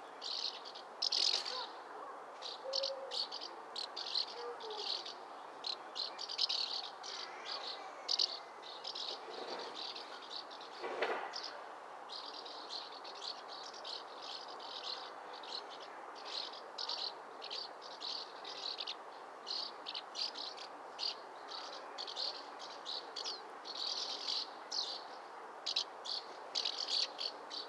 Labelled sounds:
Common House Martin (Delichon urbicum)
- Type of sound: flight call